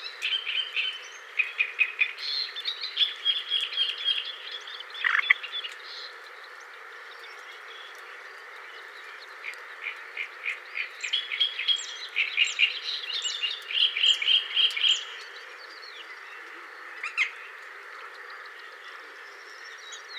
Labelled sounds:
Great Reed Warbler (Acrocephalus arundinaceus)
- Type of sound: song